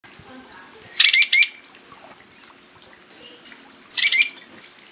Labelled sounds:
Yellow-fronted Woodpecker (Melanerpes flavifrons)
- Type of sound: song
- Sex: male
- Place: Trilha dos Tucanos, Tapirai, São Paulo, Brazil
- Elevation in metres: 750
- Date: 2018-09-09 13:37